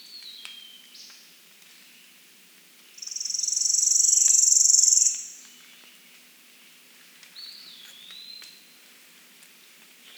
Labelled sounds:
Worm-eating Warbler (Helmitheros vermivorum)
- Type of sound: song